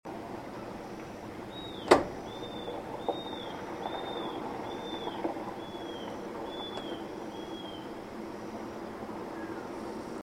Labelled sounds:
White-eared Bronze Cuckoo (Chrysococcyx meyerii)
- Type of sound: call
- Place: below Warili Lodge, Southern Highlands, Papua New Guinea
- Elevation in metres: 1900
- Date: 2013-07-13 08:00